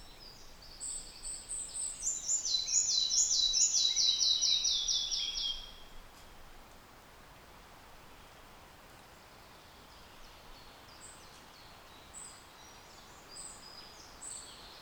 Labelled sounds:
Red-breasted Flycatcher (Ficedula parva)
- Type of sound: song